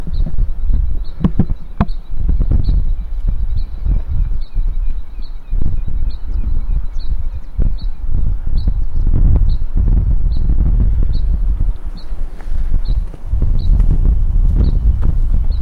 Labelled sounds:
Orange-banded Flycatcher (Nephelomyias lintoni)
- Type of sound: dawn song
- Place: Reserva Tapichalaca, start of trail up to Sendero Jocotoco, Zamora Chinchipe, Ecuador
- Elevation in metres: 2600
- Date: 2020-02-06 06:35